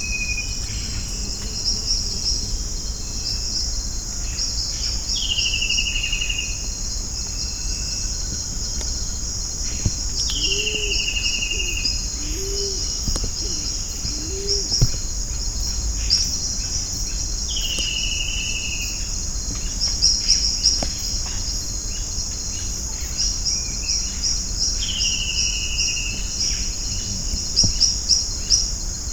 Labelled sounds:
Trilling Gnatwren (Ramphocaenus melanurus)
- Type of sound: song